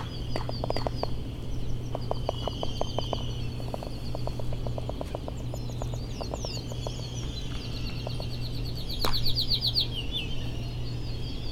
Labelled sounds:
Laysan Albatross (Phoebastria immutabilis)